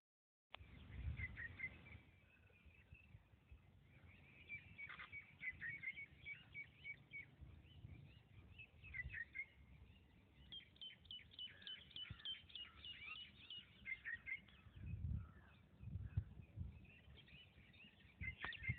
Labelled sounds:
Yellow-crowned Woodpecker (Leiopicus mahrattensis)
- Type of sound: song
- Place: Namakkal, Tamil Nadu, India
- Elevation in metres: 200
- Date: 2017-05-13 07:30
- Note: Two birds were singing from different trees